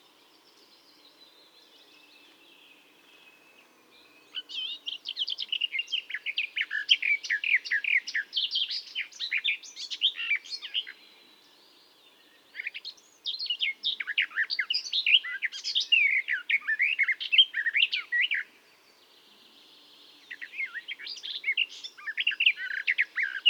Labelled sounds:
Garden Warbler (Sylvia borin)
- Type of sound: song